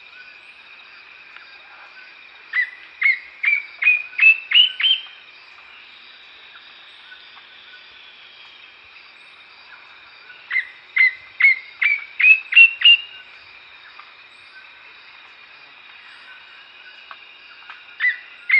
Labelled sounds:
Black Antbird (Cercomacroides serva)